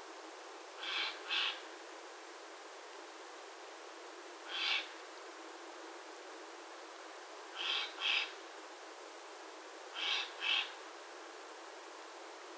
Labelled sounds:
Eurasian Jay (Garrulus glandarius)
- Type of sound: call